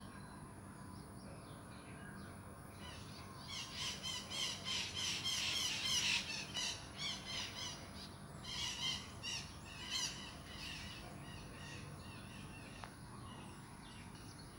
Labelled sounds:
Long-tailed Parakeet (Psittacula longicauda)
- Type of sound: call, flight call
- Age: adult
- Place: Sumatra, Kabupaten Pelalawan, Riau, Indonesia
- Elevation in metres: 30
- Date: 2020-06-30 07:00
- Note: 13 birds perching on dry branches